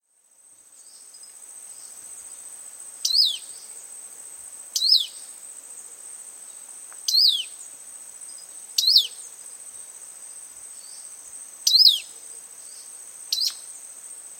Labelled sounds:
Black-throated Antbird (Myrmophylax atrothorax)
- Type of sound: call
- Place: Montsinéry-Tonnegrande, Rivière des Cascades, French Guiana
- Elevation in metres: 10
- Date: 2019-10-19 17:30